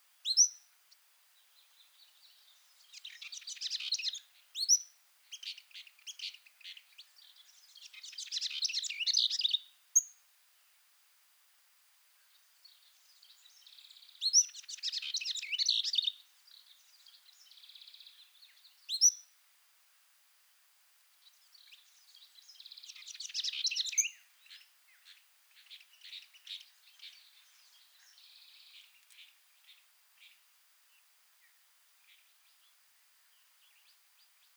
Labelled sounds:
Cordilleran Flycatcher (Empidonax occidentalis)
- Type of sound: call